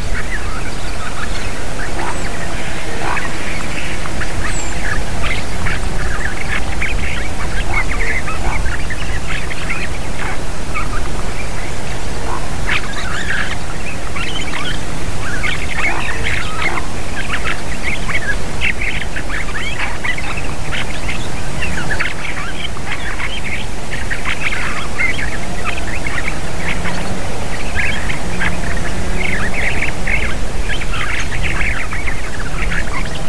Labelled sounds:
Fieldfare (Turdus pilaris)
- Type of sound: song